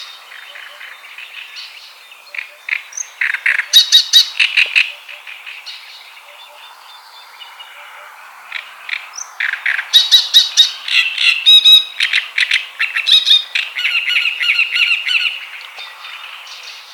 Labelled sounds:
Great Reed Warbler (Acrocephalus arundinaceus)
- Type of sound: song